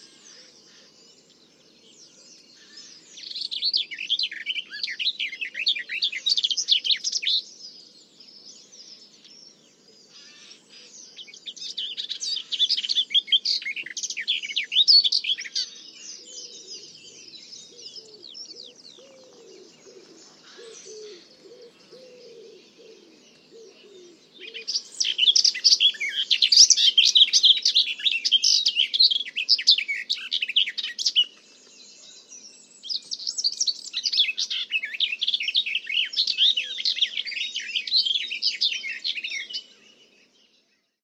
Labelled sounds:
Garden Warbler (Sylvia borin)
- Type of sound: song